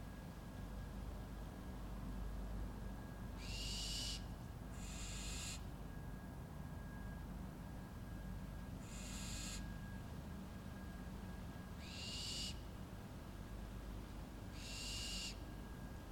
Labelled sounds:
Western Barn Owl (Tyto alba)
- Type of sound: begging call